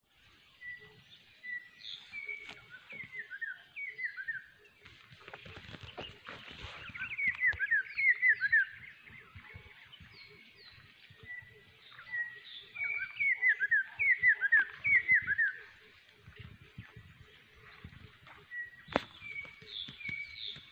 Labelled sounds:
African Hill Babbler (Sylvia abyssinica)
- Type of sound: song
- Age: adult
- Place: Nalemoru river near Oloitokitok boys high school, Kajiado County, Kenya
- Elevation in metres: 1900
- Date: 2021-11-24 16:52